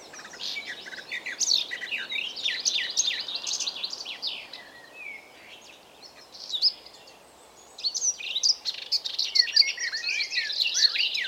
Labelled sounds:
Garden Warbler (Sylvia borin)
- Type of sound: song